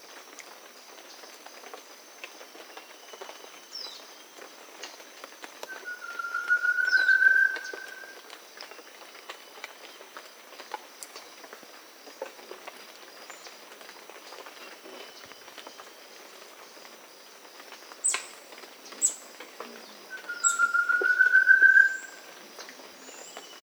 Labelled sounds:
Thicket Antpitta (Hylopezus dives)
- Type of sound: song